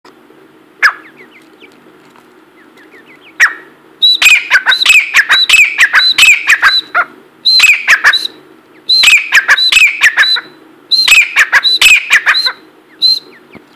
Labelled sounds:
Grey Francolin (Ortygornis pondicerianus)
- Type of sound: call
- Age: juvenile
- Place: Rarasham, Musakhel District, Balochistan, Pakistan
- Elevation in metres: 1300
- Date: 2013-08-12 14:05